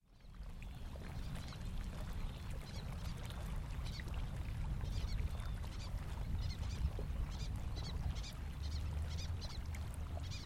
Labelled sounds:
Saunders's Tern (Sternula saundersi)
- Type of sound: song
- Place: Bhalghelam Island, United Arab Emirates
- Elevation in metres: 0
- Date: 2015-03-21 15:30
- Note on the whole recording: Separation of Little from Saunders's Tern in waters around Arabia is very difficult. This bird was photographed; it was in full breeding plumage and, inspected in flight (probably same individual was also seen on the ground) it showed a full suite of Saunders's characters. Further, it was carrying a fish and giving this excited 'display call'. This call is different from all the other recordings of the species currently on XC, all of which were made in the non-breeding season. At least 50 other Sternula terns were at the same high tide roost; at least some of those, in full breeding plumage, appeared, based on plumage characteristics, to be Little Tern rather than Saunders's. Little Tern is not known to breed in the UAE